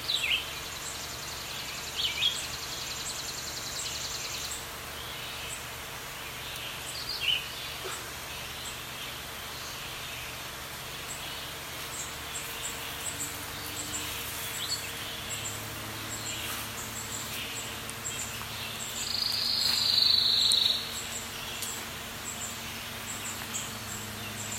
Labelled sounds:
Pine Warbler (Setophaga pinus)
- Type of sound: song